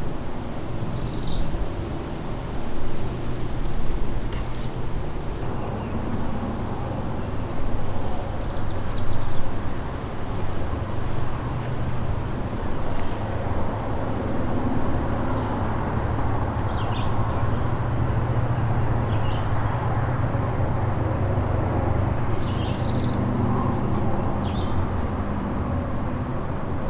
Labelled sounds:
Northern Parula (Setophaga americana)
- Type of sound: song